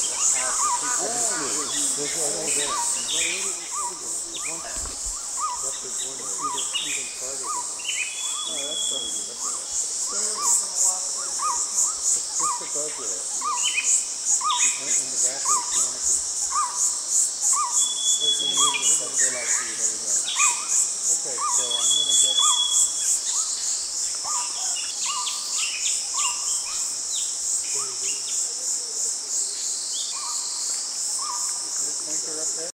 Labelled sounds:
Golden-throated Barbet (Psilopogon franklinii)
- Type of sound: song